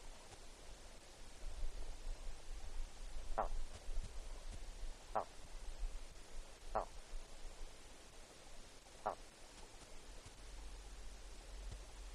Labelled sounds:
Willow Ptarmigan (Lagopus lagopus)
- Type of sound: call